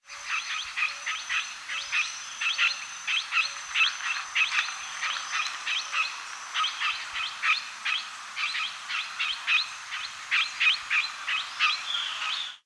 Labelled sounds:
Blue-headed Parrot (Pionus menstruus)